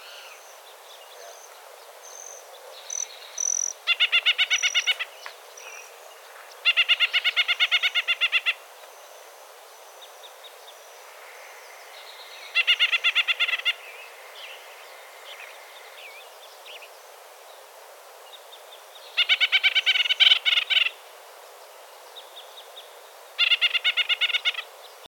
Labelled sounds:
White-breasted Nuthatch (Sitta carolinensis)
- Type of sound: call